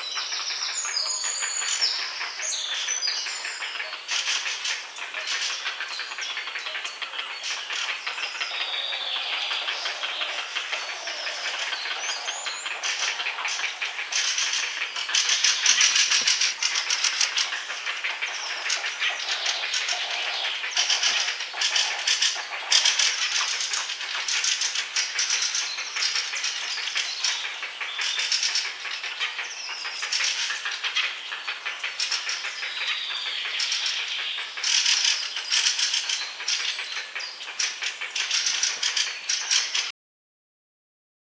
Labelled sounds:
Grey Heron (Ardea cinerea)